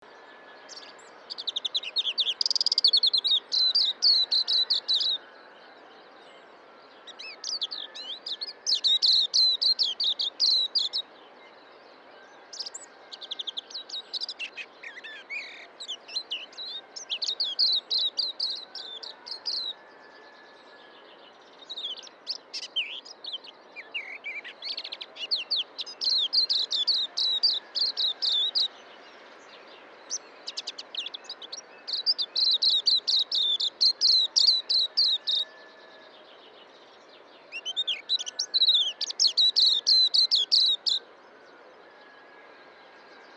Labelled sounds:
Silvereye (Zosterops lateralis)
- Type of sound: song
- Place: Christchurch, Christchurch City, Canterbury, New Zealand
- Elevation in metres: 0
- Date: 2013-10-20 06:00